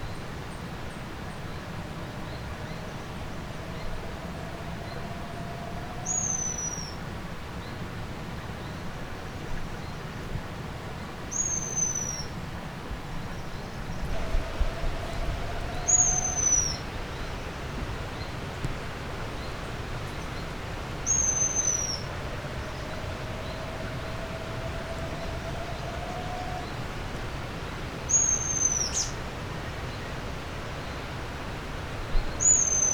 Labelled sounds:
Maroon-belted Chat-Tyrant (Ochthoeca thoracica)
- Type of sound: song
- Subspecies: thoracica
- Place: Chakone, La Paz, BO, Bolivia
- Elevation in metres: 3000
- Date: 2006-10-05 07:05
- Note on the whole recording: track T1189. Habitat: Chusquea, edge of Rio Keara. Weather: Cold, variable, overcast. Perch height: 3m. Distance to observer: 8m. Id-ed by: Voice+sight. Sex of main vocalizer: M?. Number vocalizing: 1